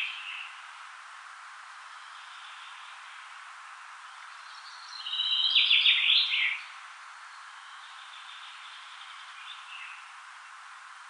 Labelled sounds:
Common Chaffinch (Fringilla coelebs)
- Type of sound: song